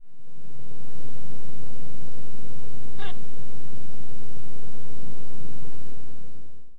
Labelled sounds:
Jack Snipe (Lymnocryptes minimus)
- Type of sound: nocturnal flight call
- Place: Tacumshane, Wexford, County Wexford, Ireland
- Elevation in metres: 0
- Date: 2021-12-19 02:30